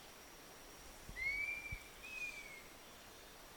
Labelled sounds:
Rufous Mourner (Rhytipterna holerythra)
- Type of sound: song
- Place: TCU Research Station, Costa Rica
- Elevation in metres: 650
- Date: 2011-03-18 07:00
- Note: primary forest, unseen, same bird as 93217, slighty different call type